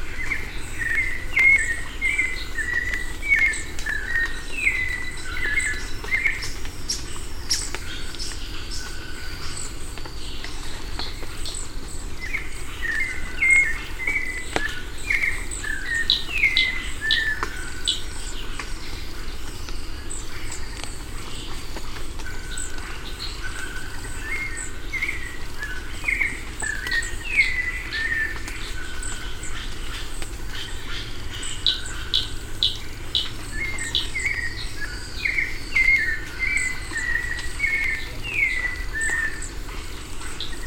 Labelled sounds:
White-necked Thrush (Turdus albicollis)